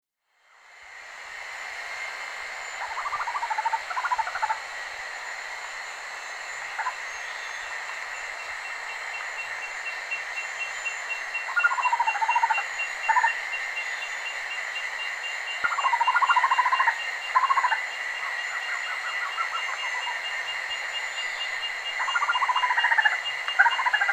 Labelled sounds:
White-tailed Trogon (Trogon chionurus)
- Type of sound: call
- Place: RNA El Paujil, Santander, Colombia
- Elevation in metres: 310
- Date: 2011-02-02 08:30